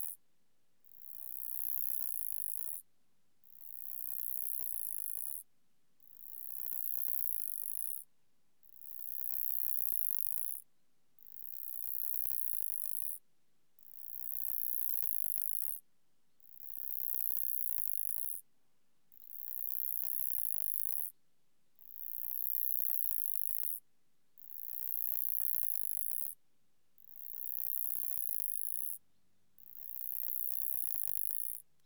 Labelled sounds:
Rough Saddle Bush-cricket (Uromenus rugosicollis)
- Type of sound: calling song